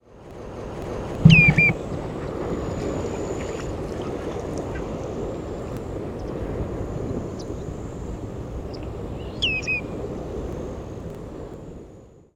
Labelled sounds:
Common Redshank (Tringa totanus)
- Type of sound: call
- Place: Rossano, Provincia di Cosenza, Calabria, Italy
- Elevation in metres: 0
- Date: 2019-08-06 08:53